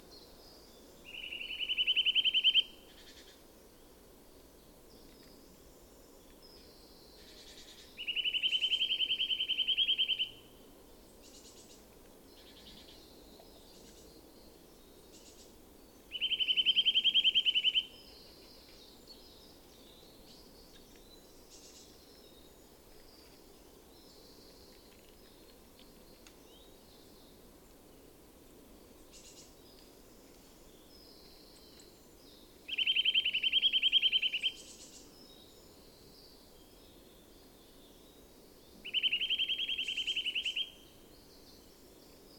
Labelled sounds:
Eurasian Nuthatch (Sitta europaea)
- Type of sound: song
- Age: adult
- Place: Arrondissement de Mons (near Mons), Hainaut, Wallonia, Belgium
- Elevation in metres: 90
- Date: 2021-04-16 10:00